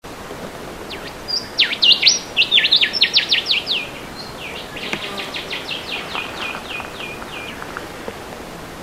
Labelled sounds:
Rufous Whistler (Pachycephala rufiventris)
- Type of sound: song
- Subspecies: xanthetraea
- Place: Farino, New Caledonia, France
- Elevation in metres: 260
- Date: 2015-07-30 08:00